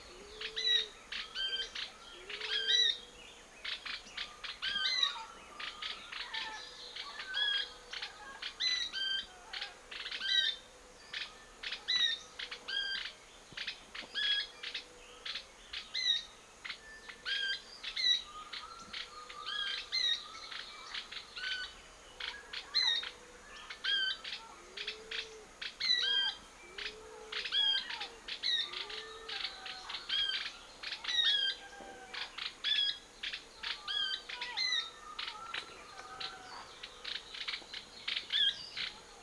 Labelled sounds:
Plain-crowned Spinetail (Synallaxis gujanensis)
- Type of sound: call, subsong
- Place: San Joaquin (near Puerto Ustarez), Mamore, Departamento del Beni, Bolivia
- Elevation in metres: 140
- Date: 2022-01-28 06:44